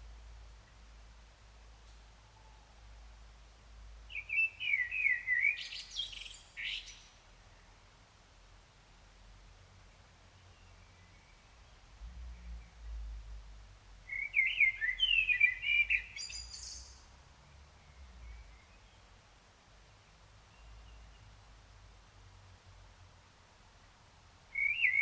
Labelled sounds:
Common Blackbird (Turdus merula)
- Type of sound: song